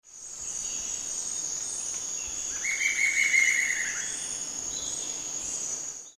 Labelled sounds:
Amazonian Barred Woodcreeper (Dendrocolaptes certhia)
- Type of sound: song
- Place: Régina, Montagne tortue, French Guiana
- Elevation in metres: 60
- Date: 2010-09-09